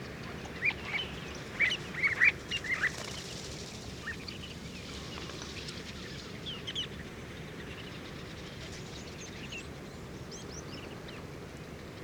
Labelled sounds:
Common Ringed Plover (Charadrius hiaticula)
- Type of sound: call, short calls
- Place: Île-de-Sein, Finistère, Bretagne, France
- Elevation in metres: 0
- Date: 2020-09-04 08:00